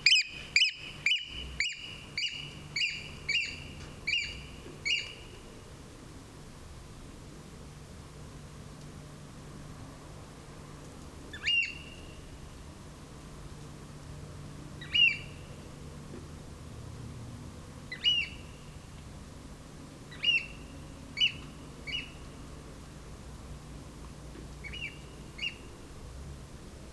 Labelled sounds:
Eurasian Oystercatcher (Haematopus ostralegus)